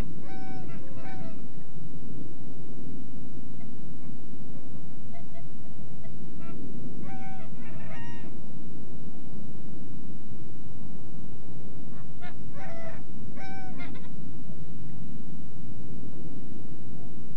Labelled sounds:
Whooper Swan (Cygnus cygnus)
- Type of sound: nocturnal flight call